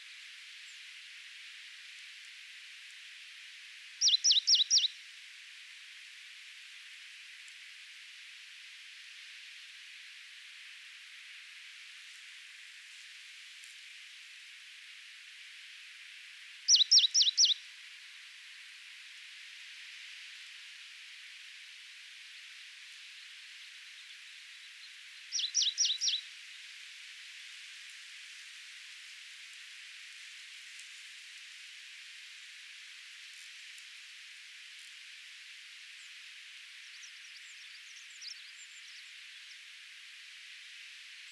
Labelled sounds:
Dusky Warbler (Phylloscopus fuscatus)
- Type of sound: song